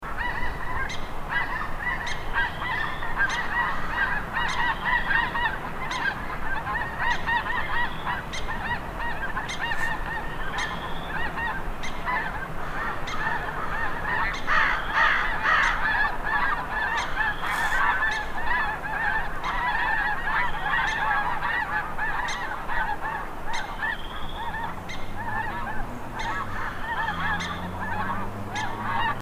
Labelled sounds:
Snow Goose (Anser caerulescens)
- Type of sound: call
- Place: Humboldt, SK, Canada
- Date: 2013-05-03 18:28
- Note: in flight Recorded on a Marantz PMD661 recorder using a Sennheiser ME66 microphone